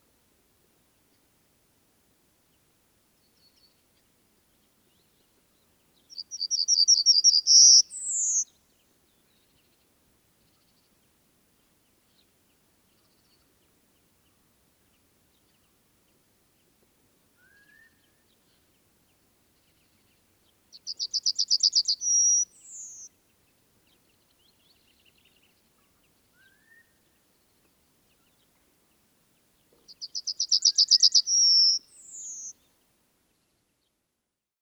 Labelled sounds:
Yellowhammer (Emberiza citrinella)
- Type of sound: song